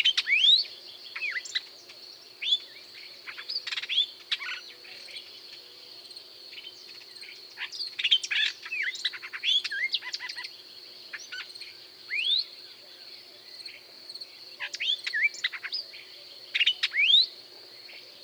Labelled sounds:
Hooded Oriole (Icterus cucullatus)
- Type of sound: dawn song